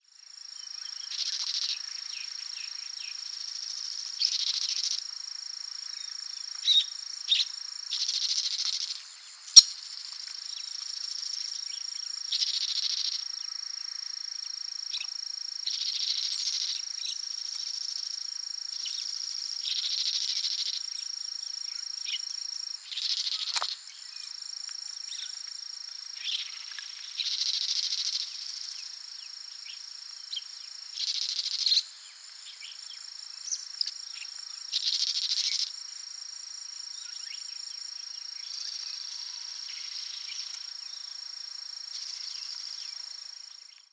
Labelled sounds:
Striated Swallow (Cecropis striolata)
- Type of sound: call, subsong
- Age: adult
- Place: Malika, Mae Ai District, Chiang Mai, Thailand
- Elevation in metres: 440
- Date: 2021-12-27 07:30